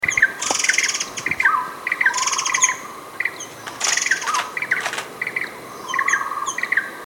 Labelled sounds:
Long-tailed Sibia (Heterophasia picaoides)
- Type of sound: call
- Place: North Western Thailand, Thailand
- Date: 1998-01-12